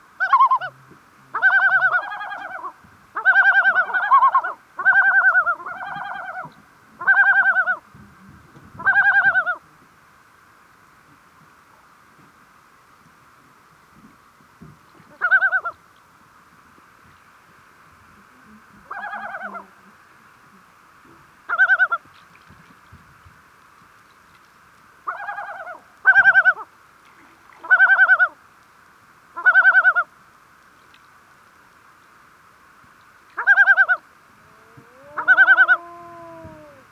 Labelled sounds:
Yellow-billed Loon (Gavia adamsii)
- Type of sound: call